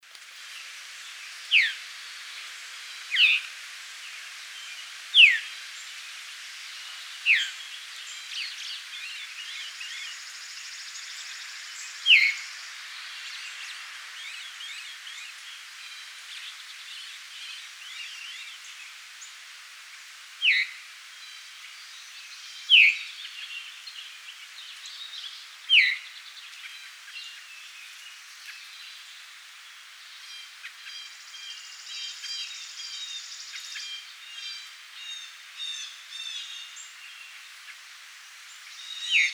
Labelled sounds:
Veery (Catharus fuscescens)
- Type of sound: call, subsong
- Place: W Lancaster, Lancaster Co., Pennsylvania, United States
- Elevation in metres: 130
- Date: 2012-05-08 07:55
- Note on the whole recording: Natural calls and some subsong from a bird perched (unseen) about 6m up in dense maple and hemlock at border of suburban yard